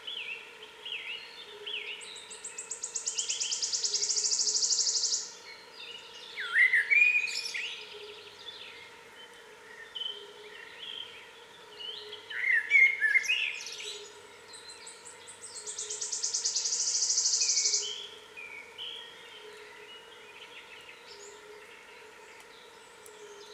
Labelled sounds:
Wood Warbler (Phylloscopus sibilatrix)
- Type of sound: song